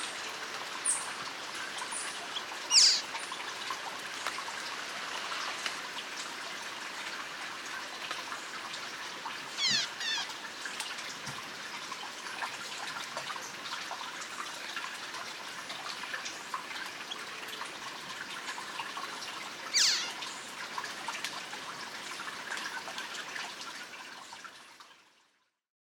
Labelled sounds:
Slaty Antwren (Myrmotherula schisticolor)
- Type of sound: call